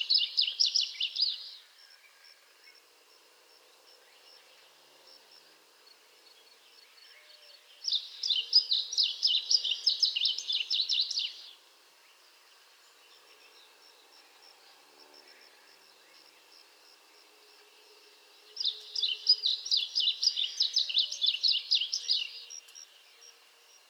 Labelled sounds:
Varied Bunting (Passerina versicolor)
- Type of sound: dawn song